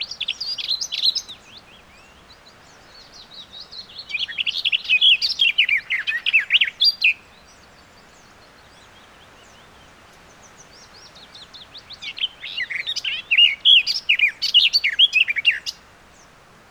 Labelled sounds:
Garden Warbler (Sylvia borin)